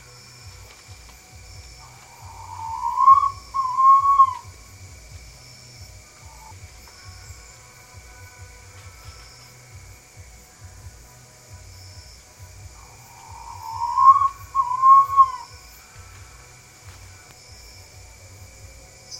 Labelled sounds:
North Moluccan Pitta (Erythropitta rufiventris)
- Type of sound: song